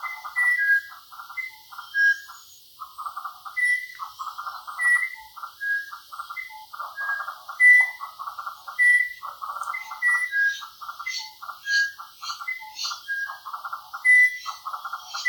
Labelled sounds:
Song Wren (Cyphorhinus phaeocephalus)